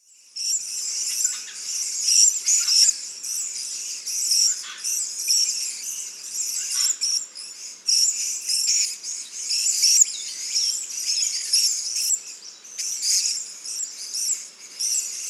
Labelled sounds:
Purple-crowned Lorikeet (Parvipsitta porphyrocephala)
- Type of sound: call
- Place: Stirling Range National Park, Western Australia, Australia
- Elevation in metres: 220
- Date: 2017-07-31 07:00
- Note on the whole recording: Calls from dozens of birds feeding high in flowering eucalypts